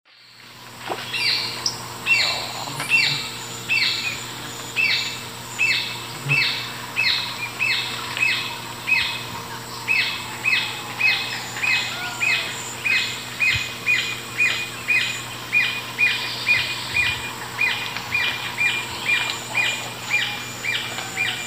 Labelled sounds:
Paradise Jacamar (Galbula dea)
- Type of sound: song
- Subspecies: brunneiceps
- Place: Loreto: 'Yavari Camp 2', ca. 80 km ESE of mouth of Río Yavari Mirim, Peru
- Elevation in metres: 100